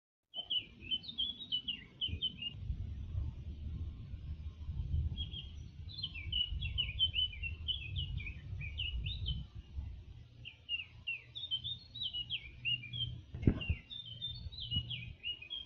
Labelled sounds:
Eurasian Blackcap (Sylvia atricapilla)
- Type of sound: song
- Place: Saint-Denis-d'Anjou, Mayenne, Pays de la Loire, France
- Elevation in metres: 50
- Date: 2016-07-20 09:00
- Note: I think it was only a small bird the size of a robin. it flew quickly between trees, and always flew to the middle of the tree in terms of behind foliage and at mid-height of the tree. Generally the environment is open farmland with groups of trees along a stream and round the farm houses. This recording was made amongst trees round a large pond. It's flight was slightly undulating as it flapped, then glided in short spurts. While it did sometimes sing alone it was often singing at the same time as chaffinches which were singing in 'call and response' style. On this recording, of the four phrases, the last 2 phrases are of the fixed pattern, the first 2 are variations